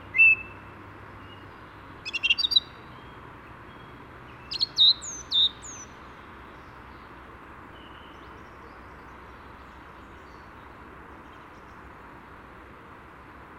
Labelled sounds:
Song Thrush (Turdus philomelos)
- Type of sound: song